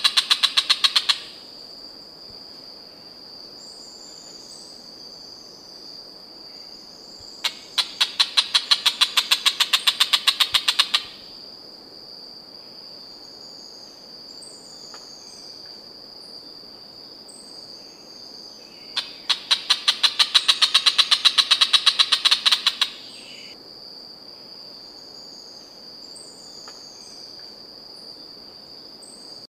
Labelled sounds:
Guttulate Foliage-gleaner (Syndactyla guttulata)
- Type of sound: song